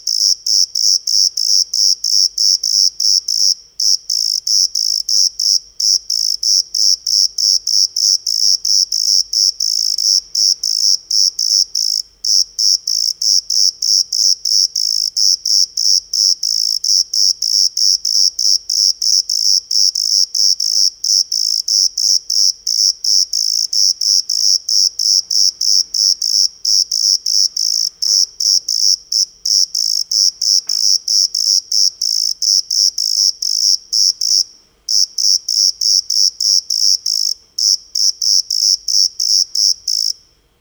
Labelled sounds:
Eumodicogryllus bordigalensis
- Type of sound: calling song